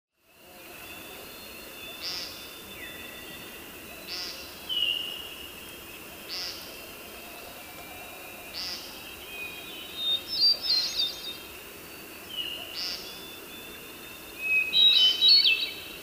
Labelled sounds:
American Woodcock (Scolopax minor)
- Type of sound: cackle, chirp, peent, wing sounds
- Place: Beltrami Island State Forest, Roseau County, Minnesota, United States
- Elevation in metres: 380
- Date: 2011-05-28 21:05
- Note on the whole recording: at least two displaying cackled several times including at 5:39, multiple flight displays including at 8:39